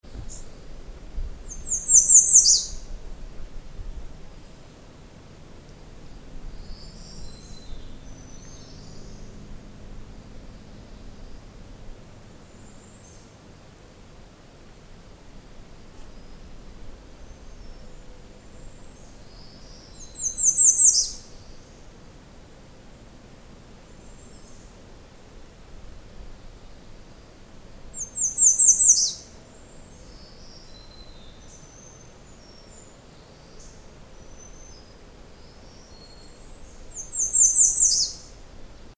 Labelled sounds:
American Redstart (Setophaga ruticilla)
- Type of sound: song
- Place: Cross Mountain, Norris, Tenessee, United States
- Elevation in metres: 1000
- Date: 2011-06-01